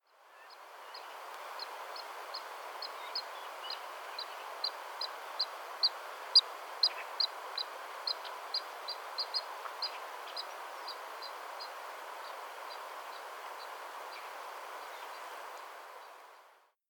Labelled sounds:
Red Crossbill (Loxia curvirostra)
- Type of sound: flight call
- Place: Hällögern; Västerbotten, Sweden
- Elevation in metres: 10
- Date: 2020-07-29 05:00